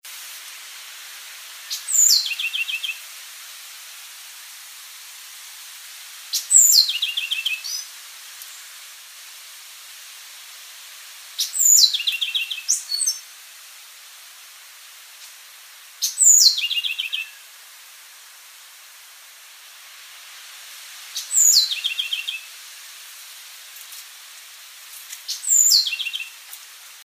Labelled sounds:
Orange-billed Nightingale-Thrush (Catharus aurantiirostris)
- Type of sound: song
- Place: Children's Eternal Rain Forest Bajo del Tigre, Costa Rica
- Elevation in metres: 1400
- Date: 2016-07-31 08:30